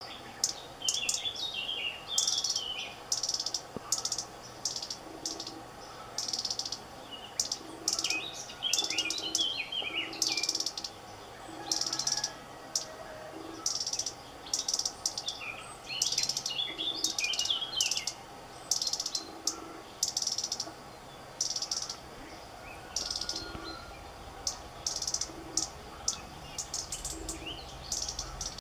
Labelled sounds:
European Robin (Erithacus rubecula)
- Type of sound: alarm call
- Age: adult
- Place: Albeștii Pământeni, Comuna Albeștii de Argeș, Județul Argeș, Romania
- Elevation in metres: 500
- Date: 2020-05-19 11:30